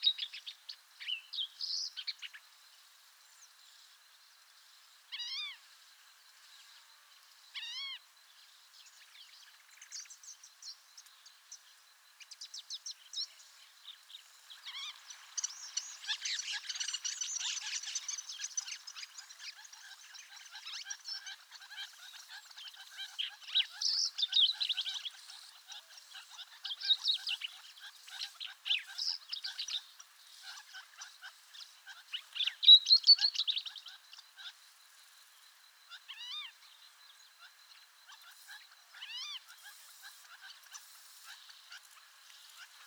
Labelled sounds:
Green-tailed Towhee (Pipilo chlorurus)